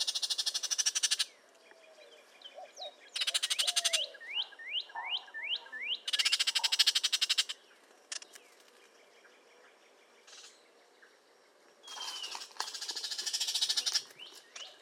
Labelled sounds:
Streak-backed Oriole (Icterus pustulatus)
- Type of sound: call